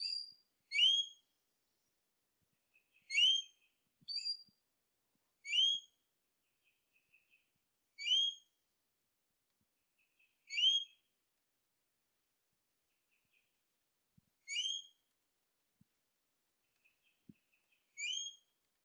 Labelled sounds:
Indochinese Green Magpie (Cissa hypoleuca)
- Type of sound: call